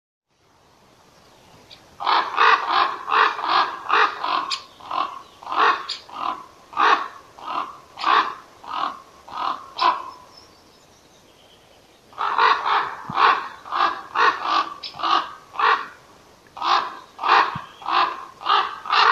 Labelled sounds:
Northern Raven (Corvus corax)
- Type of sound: call
- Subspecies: laurencei
- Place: Kozi moghili, Strelcha, Pazardzhik Province, Bulgaria
- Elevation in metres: 650
- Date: 2016-05-17 13:40
- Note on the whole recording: A pair of ravens calling in a pine forest. Four juveniles near by. This pair nest in this forest every year. This recording is a part of a series of five recordings I made this day